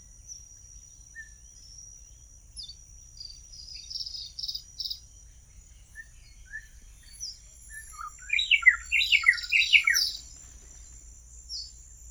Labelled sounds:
Buff-breasted Wren (Cantorchilus leucotis)
- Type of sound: song